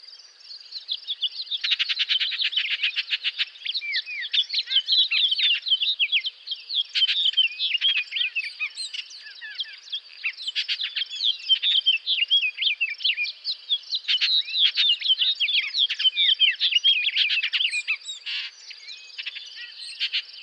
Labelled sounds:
Bullock's Oriole (Icterus bullockii)